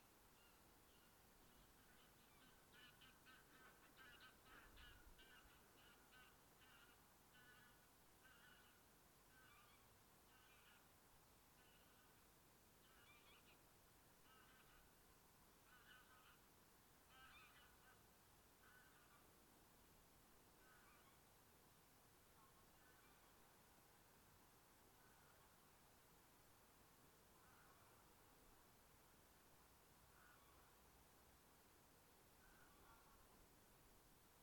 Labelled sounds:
Greylag Goose (Anser anser)
- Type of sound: nocturnal flight call
- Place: Rùm, Highland Council, Scotland, United Kingdom
- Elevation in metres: 10
- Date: 2022-12-02 21:37